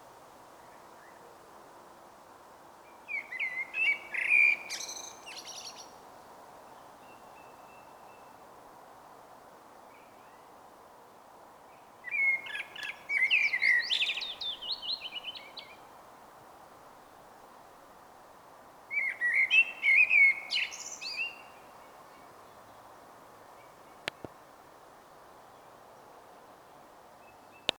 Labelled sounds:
Common Blackbird (Turdus merula)
- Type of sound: Song